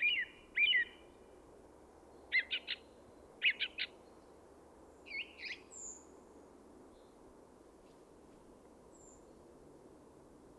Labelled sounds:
Song Thrush (Turdus philomelos)
- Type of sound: song